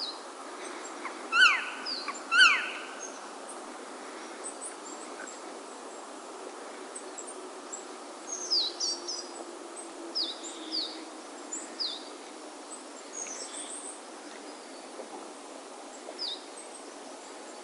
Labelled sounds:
Black Woodpecker (Dryocopus martius)
- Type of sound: call